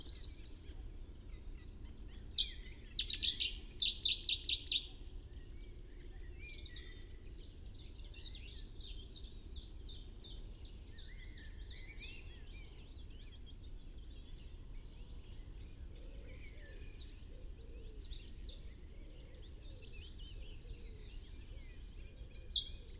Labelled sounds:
Cetti's Warbler (Cettia cetti)
- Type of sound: song
- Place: Mendip District, Somerset, England, United Kingdom
- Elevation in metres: 0
- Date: 2017-05-13 07:44